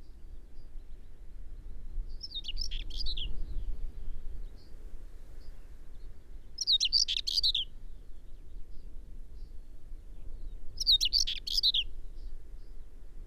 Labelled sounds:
Common Whitethroat (Curruca communis)
- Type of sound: song